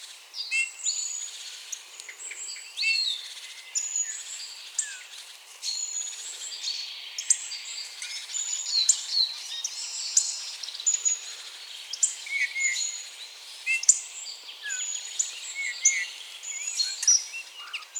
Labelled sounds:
Eurasian Bullfinch (Pyrrhula pyrrhula)
- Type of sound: alarm call, call, flight call, song
- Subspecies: pyrrhula
- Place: Włodawa (near Wlodawa), włodawski, lubelskie, Poland
- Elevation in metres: 170
- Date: 2019-03-20 09:00